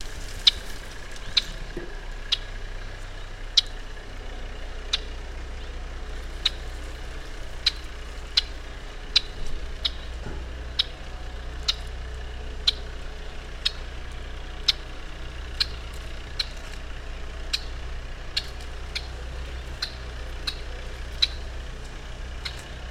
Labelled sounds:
Hooded Oriole (Icterus cucullatus)
- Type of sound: call
- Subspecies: igneus
- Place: Tulum, Quintana Roo, Mexico
- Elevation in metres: 10
- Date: 2018-08-02 12:30